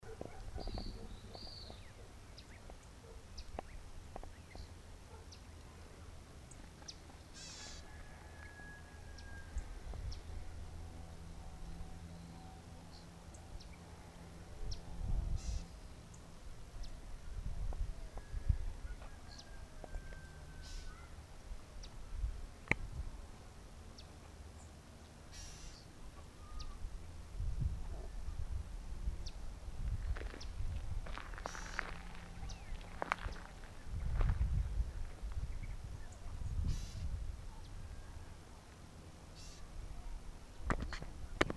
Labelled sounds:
White-lored Gnatcatcher (Polioptila albiloris)
- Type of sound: call
- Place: Laguna Villa Royal, Caserío La Paz, Honduras
- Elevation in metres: 1000
- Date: 2016-01-09 08:30